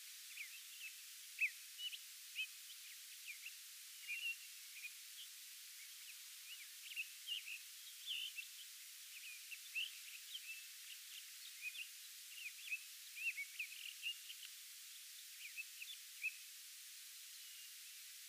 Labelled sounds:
Townsend's Solitaire (Myadestes townsendi)
- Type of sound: flight song